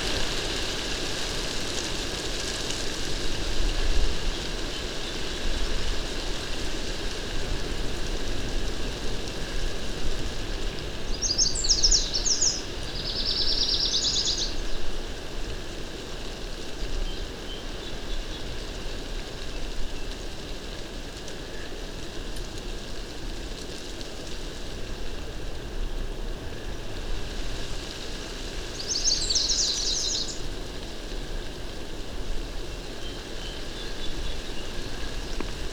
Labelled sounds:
Lucy's Warbler (Leiothlypis luciae)